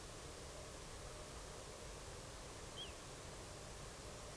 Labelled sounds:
Little Ringed Plover (Charadrius dubius)
- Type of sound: flight call, nocturnal flight call
- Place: Tjele, Viborg Municipality, Central Denmark Region, Denmark
- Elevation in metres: 10
- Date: 2022-04-12 04:00